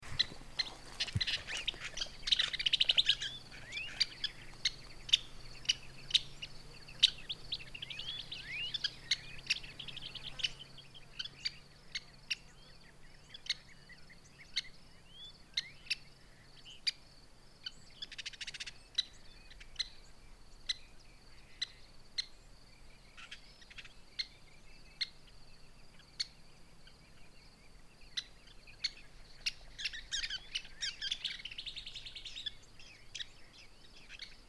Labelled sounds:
Western Kingbird (Tyrannus verticalis)
- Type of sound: call
- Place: Portal, Arizona, United States
- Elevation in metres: 1300
- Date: 2008-07-14
- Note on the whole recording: excited interactions; 1st recording of several